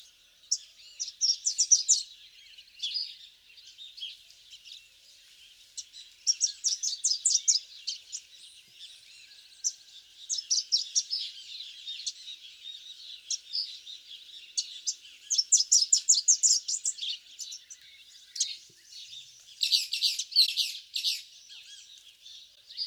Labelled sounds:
Wilson's Warbler (Cardellina pusilla)
- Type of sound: call, subsong
- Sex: male
- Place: Oaxaca, San Augustin Etla, terreno de Golf, Mexico
- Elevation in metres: 1700
- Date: 2022-04-08 07:30